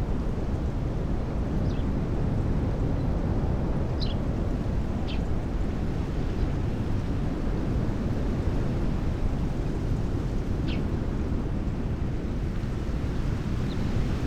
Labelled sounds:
Eurasian Tree Sparrow (Passer montanus)